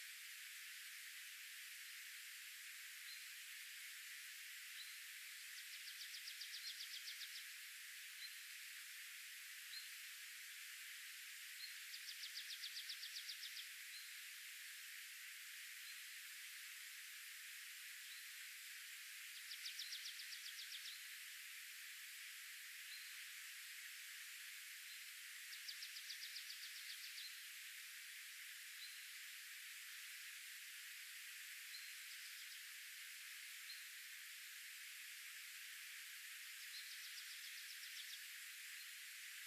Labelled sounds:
Marsh Tit (Poecile palustris)